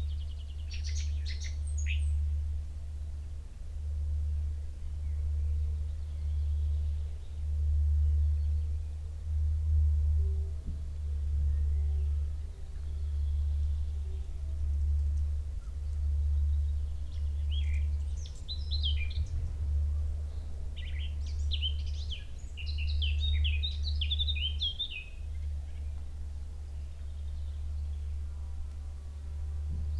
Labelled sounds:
Eurasian Blackcap (Sylvia atricapilla)
- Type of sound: song